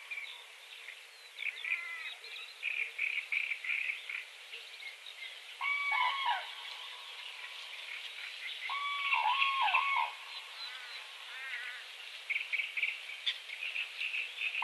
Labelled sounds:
Common Crane (Grus grus)